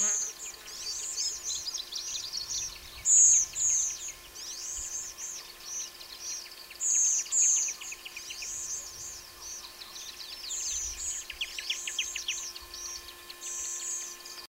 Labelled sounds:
Common Jery (Neomixis tenella)
- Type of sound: song